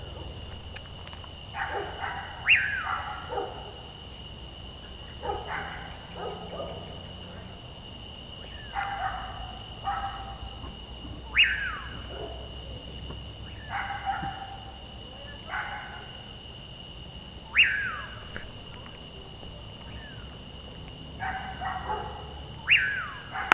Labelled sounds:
Pauraque (Nyctidromus albicollis)
- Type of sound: song
- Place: Cerro Lodge, Tarcoles, Puntarenas, Costa Rica
- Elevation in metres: 20
- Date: 2020-03-01 19:30